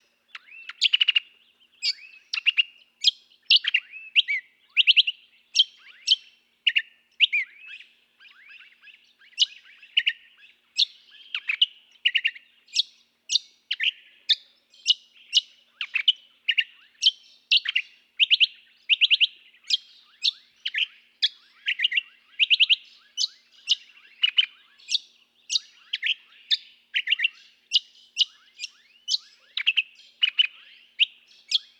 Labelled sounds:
Brown Honeyeater (Lichmera indistincta)
- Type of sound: song
- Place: Mareeba Wetland Reserve, Queensland, Australia
- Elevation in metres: 400
- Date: 2009-09-07 06:00
- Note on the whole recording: unusual continuous song; ID discussed with local AWSRG recordist and agreed